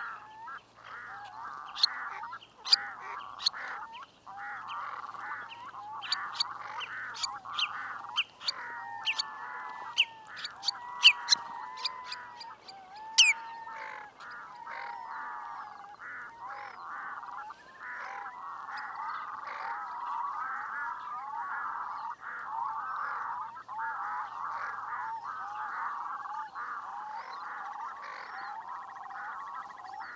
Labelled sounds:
Tufted Duck (Aythya fuligula)
- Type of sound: call